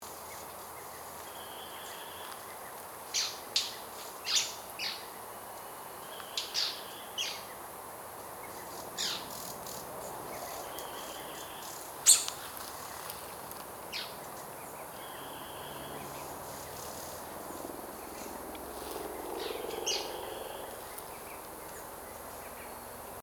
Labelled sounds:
White-bearded Manakin (Manacus manacus)
- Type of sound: song
- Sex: male
- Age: adult
- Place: Sendero Macuco, Parque Nacional Iguazú, Misiones, Argentina
- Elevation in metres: 190
- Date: 2022-07-29 14:00
- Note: About 25m away in mid story of forest